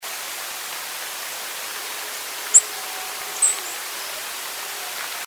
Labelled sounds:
Black-headed Hemispingus (Pseudospingus verticalis)
- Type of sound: call
- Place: Parque Nacional Natural Chingaza, Cundinamarca, Colombia
- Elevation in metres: 3000
- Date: 2012-12-10 08:00